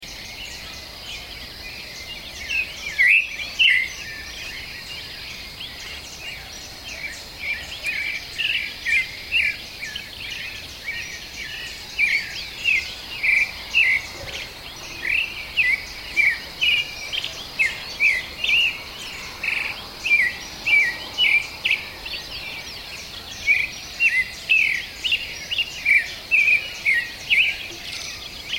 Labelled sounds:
Creamy-bellied Thrush (Turdus amaurochalinus)
- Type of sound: song
- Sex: male
- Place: Campo Mourão, estado do Paraná., Brazil
- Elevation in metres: 500
- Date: 2016-11-19 06:00
- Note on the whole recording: Bird singing at dawn